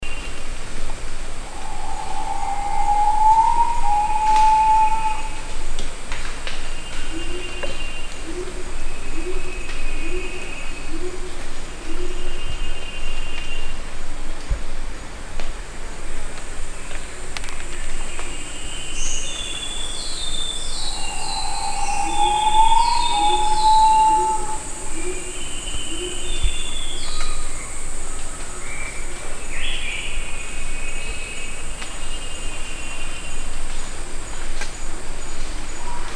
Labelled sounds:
Papuan Pitta (Erythropitta macklotii)
- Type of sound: song
- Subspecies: macklotii
- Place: Kwatu Lodge (clearing location), Ketu River (Elevala River tributary), Western Province, Papua New Guinea
- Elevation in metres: 40
- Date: 2015-07-25 10:39